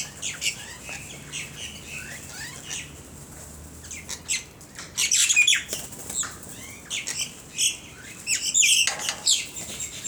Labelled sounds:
Australian White Ibis (Threskiornis molucca)
- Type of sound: call